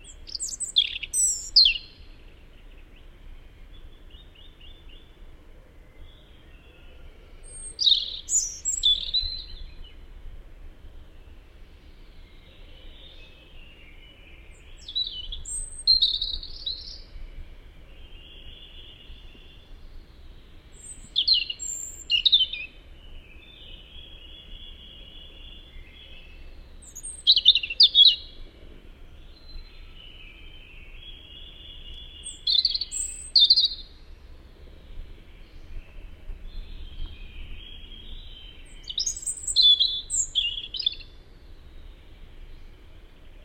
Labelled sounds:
European Robin (Erithacus rubecula)
- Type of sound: song